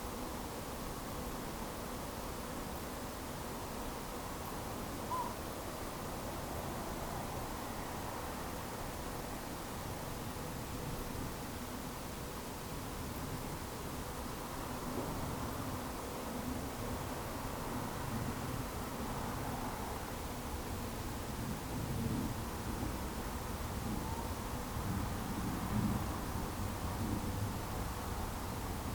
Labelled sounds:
Eurasian Bittern (Botaurus stellaris)
- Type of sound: nocturnal flight call
- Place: Dosolo (near Villastrada), Provincia di Mantova, Lombardia, Italy
- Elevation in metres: 20
- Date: 2022-03-16 19:41
- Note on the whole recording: AudioMoth